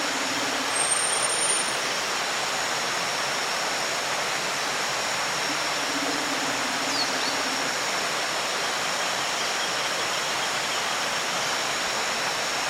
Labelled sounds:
Timor Stubtail (Urosphena subulata)
- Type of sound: song
- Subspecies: undescribed
- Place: Ili Moso, Wetar, Maluku Barat Daya, Maluku, Indonesia
- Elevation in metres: 1100
- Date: 2010-10-05 09:00
- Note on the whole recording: Pseeee Song